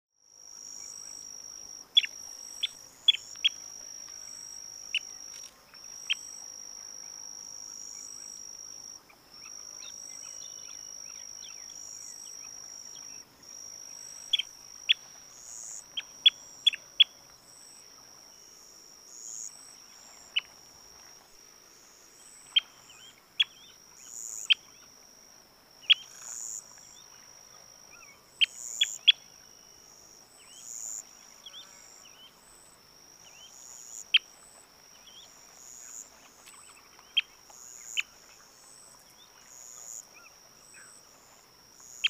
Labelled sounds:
Wilson's Plover (Charadrius wilsonia)
- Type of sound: call
- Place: Merritt Island NWR, Pumphouse Road, Brevard County, Florida, United States
- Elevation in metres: 0
- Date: 2018-05-10 08:23
- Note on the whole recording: three at close range